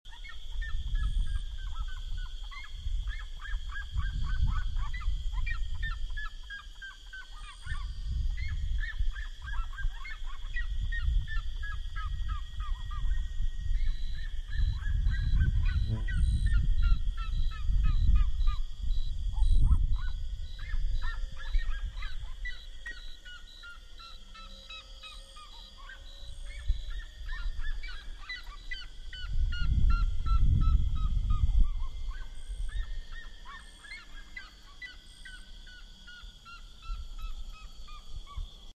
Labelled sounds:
Red-legged Seriema (Cariama cristata)
- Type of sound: chorus at nightfall
- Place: Laguna Blanca, Dep. San Pedro, Paraguay
- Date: 2008-10-21
- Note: Early evening. Distant